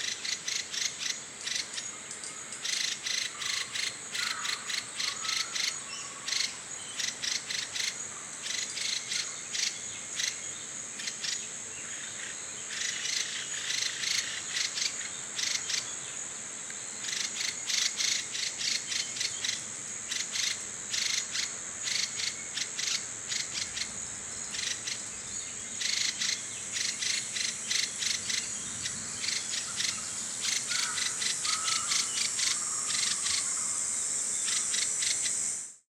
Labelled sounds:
Brown-backed Honeyeater (Ramsayornis modestus)
- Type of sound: call